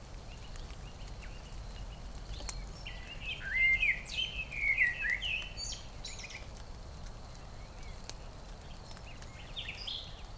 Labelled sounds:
Common Blackbird (Turdus merula)